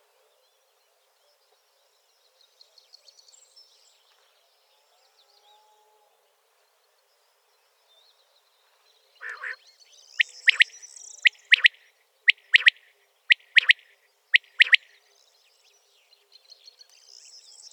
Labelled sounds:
Common Quail (Coturnix coturnix)
- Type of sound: song